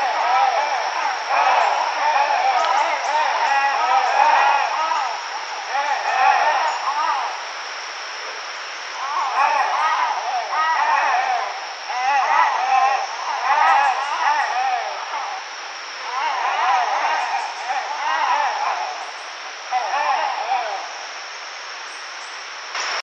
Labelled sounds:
Rufous Hornbill (Buceros hydrocorax)
- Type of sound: call